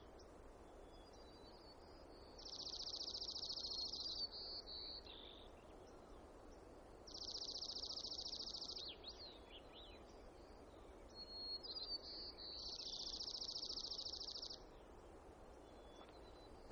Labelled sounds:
Dark-eyed Junco (Junco hyemalis)
- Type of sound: song